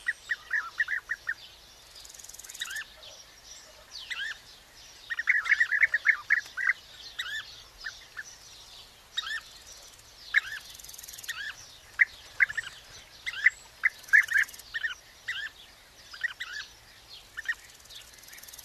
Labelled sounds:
European Bee-eater (Merops apiaster)